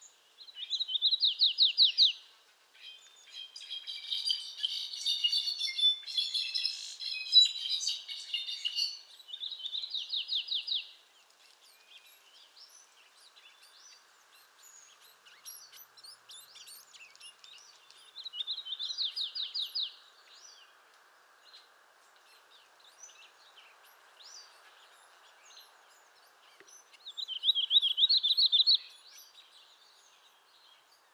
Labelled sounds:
Painted Whitestart (Myioborus pictus)
- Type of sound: song